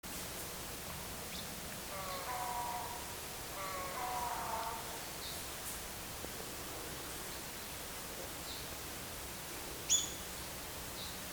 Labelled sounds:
Hooded Crow (Corvus cornix)
- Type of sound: song, rare
- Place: Dolgaja rechka, Russian Federation
- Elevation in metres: 60
- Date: 2014-08-16 08:30